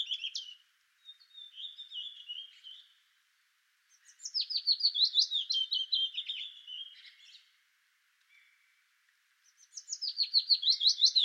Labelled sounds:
Willow Warbler (Phylloscopus trochilus)
- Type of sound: song